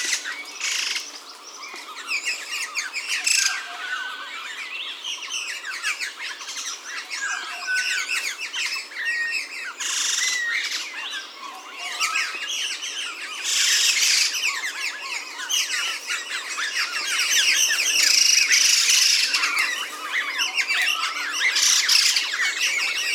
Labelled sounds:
White-cheeked Laughingthrush (Pterorhinus vassali)
- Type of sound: call